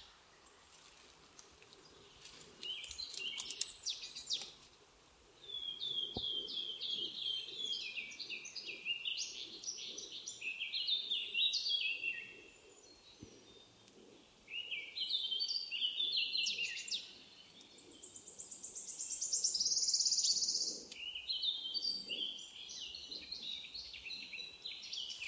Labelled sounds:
Wood Warbler (Phylloscopus sibilatrix)
- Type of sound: song